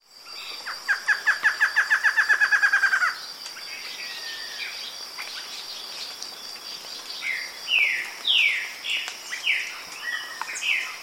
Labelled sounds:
Bar-crested Antshrike (Thamnophilus multistriatus)
- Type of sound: song
- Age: adult
- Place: Memorias del Bosque, Alejandría, Antioquia, Colombia
- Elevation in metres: 1700
- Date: 2020-04-03 08:25